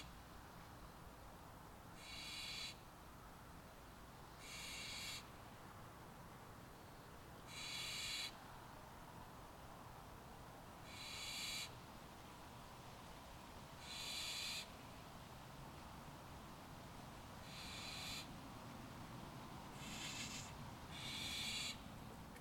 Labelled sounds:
Western Barn Owl (Tyto alba)